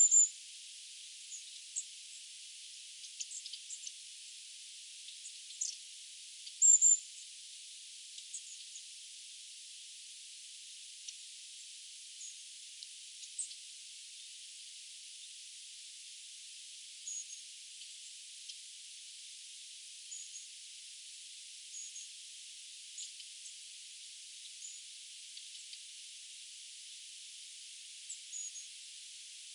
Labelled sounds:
Long-tailed Tit (Aegithalos caudatus)